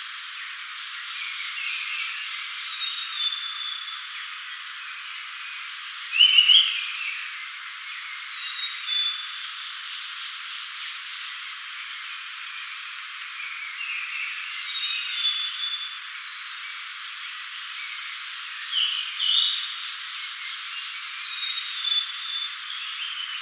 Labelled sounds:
Swynnerton's Robin (Swynnertonia swynnertoni)